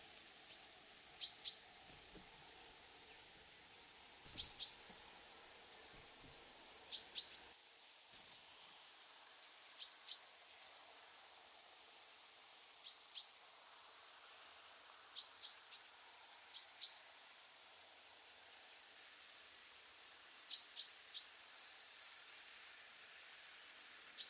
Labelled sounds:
Great Tit (Parus major)